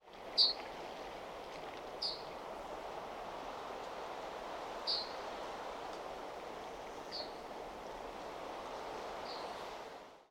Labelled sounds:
Yellowhammer (Emberiza citrinella)
- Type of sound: call
- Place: Neptuni åkrar, Öland, Sweden
- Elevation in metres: 0
- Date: 2022-10-28 08:00